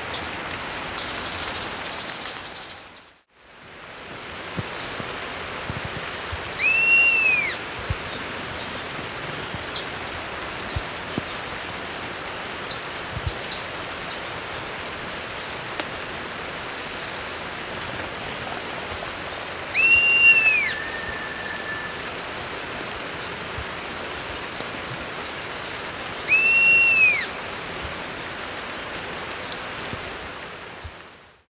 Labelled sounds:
Rusty-margined Flycatcher (Myiozetetes cayanensis)
- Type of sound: call